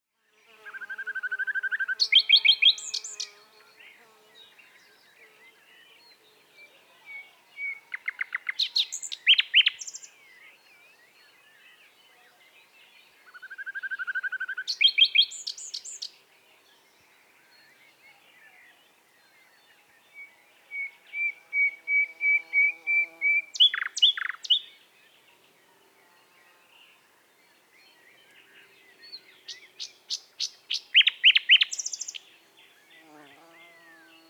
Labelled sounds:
Common Nightingale (Luscinia megarhynchos)
- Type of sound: song
- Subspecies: africana
- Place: Darkesh, Maneh Va Samalqan, North Khorasan Province, Iran
- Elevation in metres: 1200
- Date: 2022-04-29 16:30